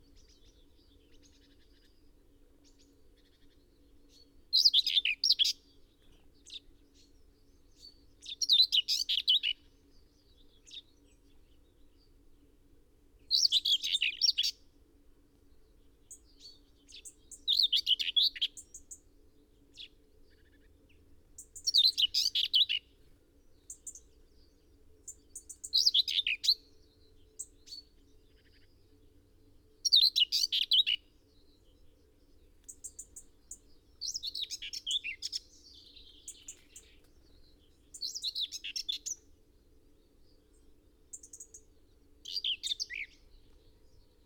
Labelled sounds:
Common Whitethroat (Curruca communis)
- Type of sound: song